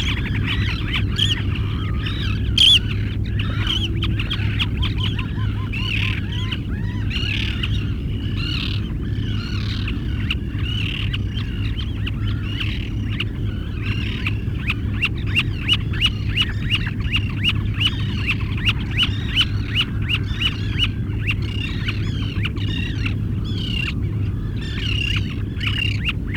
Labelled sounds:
Semipalmated Plover (Charadrius semipalmatus)
- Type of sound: call